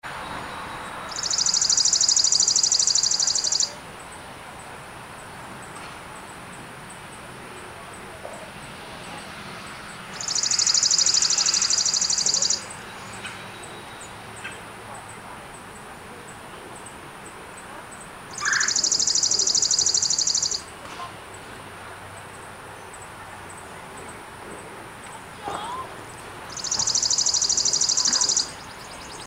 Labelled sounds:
Chipping Sparrow (Spizella passerina)
- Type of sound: song
- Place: Cades Cove, Great Smoky Mountains National Park, Tennessee, United States
- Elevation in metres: 400
- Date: 2012-06-20